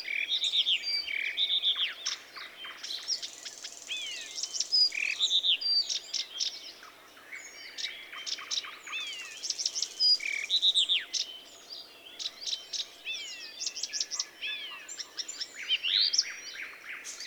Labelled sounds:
Blyth's Reed Warbler (Acrocephalus dumetorum)